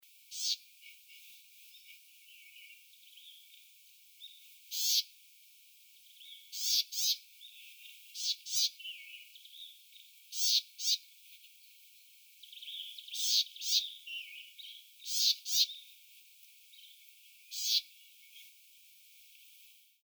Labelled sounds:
House Wren (Troglodytes aedon)
- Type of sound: call
- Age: adult
- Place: PD1309-Luis Valenzuela / Esq. Arturo Gordon (near Macul), Santiago, Región Metropolitana, Chile
- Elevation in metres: 550
- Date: 2021-01-19 09:00